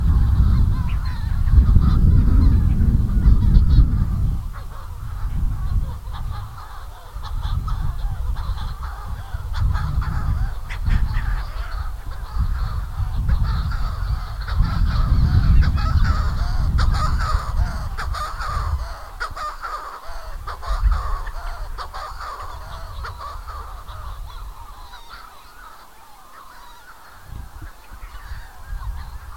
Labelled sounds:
Manx Shearwater (Puffinus puffinus)
- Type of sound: flight call
- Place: Bardsey Island, Gwynedd, Wales, United Kingdom
- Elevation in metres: 10
- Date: 2018-08-06 00:30
- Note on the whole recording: Numerous birds calling above the breeding colony